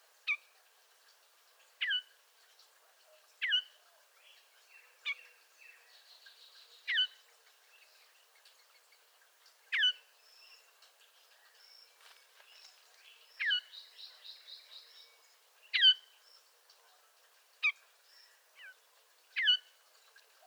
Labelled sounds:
Bullock's Oriole (Icterus bullockii)
- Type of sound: call